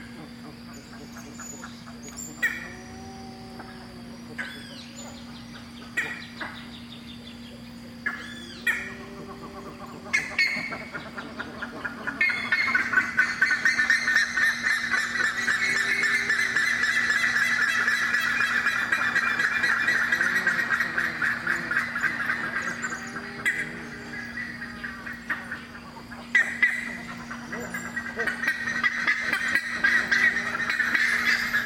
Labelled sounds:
Buff-necked Ibis (Theristicus caudatus)
- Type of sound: song